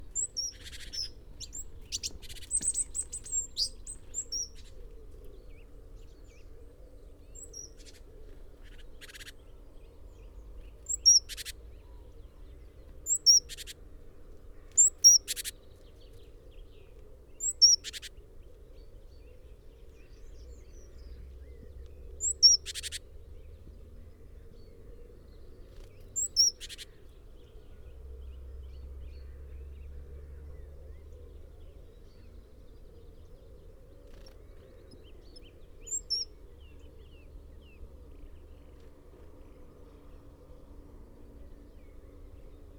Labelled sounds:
Great Tit (Parus major)
- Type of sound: alarm call, call
- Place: Ryedale District (near Helperthorpe), North Yorkshire, England, United Kingdom
- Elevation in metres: 80
- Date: 2016-04-01 05:22
- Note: Great tit calls ... not filtered ... parabolic ... background noise ... little owl close by